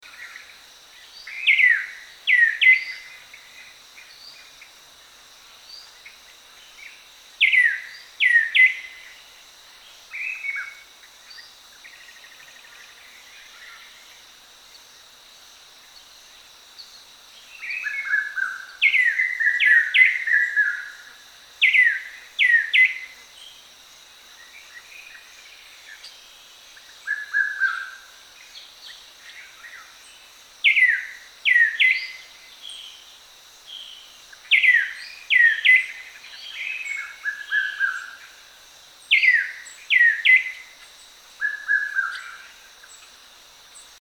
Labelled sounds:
African Emerald Cuckoo (Chrysococcyx cupreus)
- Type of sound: song
- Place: Kasanka National Park, Zambia
- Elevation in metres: 1200
- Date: 2023-12-04